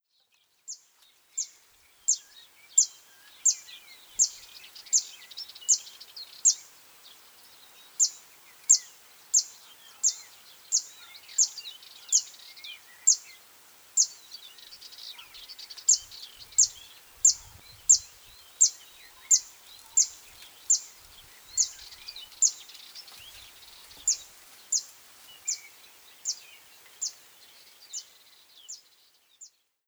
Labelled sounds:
Zitting Cisticola (Cisticola juncidis)
- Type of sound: song
- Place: Sentina Natural Regional Reserve, San Benedetto del Tronto, AP, Italy
- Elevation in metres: 0
- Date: 2018-06-01 14:30
- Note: Perched on a small tree among reeds